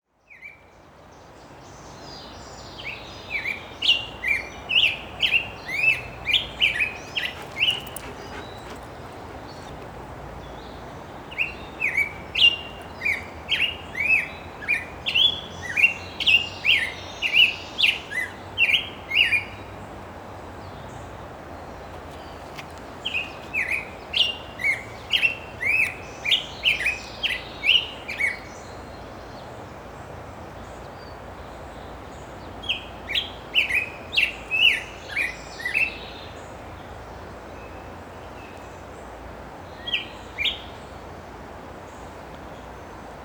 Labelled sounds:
Black-headed Grosbeak (Pheucticus melanocephalus)
- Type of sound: song
- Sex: male
- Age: adult
- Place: Old St Vrain Rd, Boulder Cty, CO, United States
- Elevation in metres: 1700
- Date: 2023-07-09 20:35
- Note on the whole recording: Male singing fro the top of a large cottonwood tree